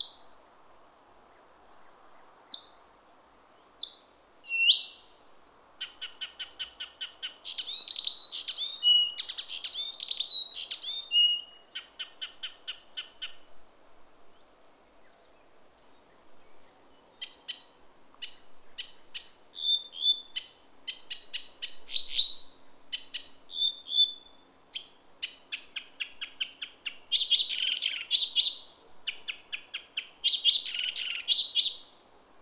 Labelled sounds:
Blyth's Reed Warbler (Acrocephalus dumetorum)